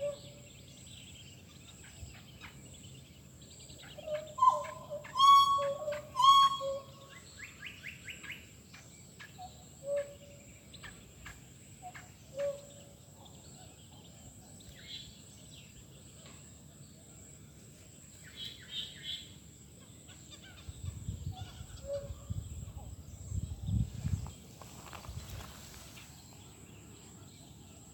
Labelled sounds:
Black Butcherbird (Melloria quoyi)
- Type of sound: song